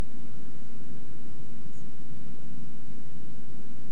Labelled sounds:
Spotted Flycatcher (Muscicapa striata)
- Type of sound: nocturnal flight call
- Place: Carne, Wexford, County Wexford, Ireland
- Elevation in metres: 0
- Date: 2022-08-08 02:00